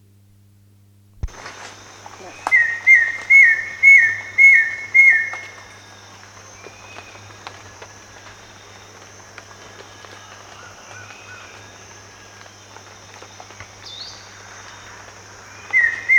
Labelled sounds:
White-shouldered Antbird (Percnostola melanoceps)
- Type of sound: song
- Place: Yasuni Research Station, Ecuador
- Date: 2002-09-27 06:20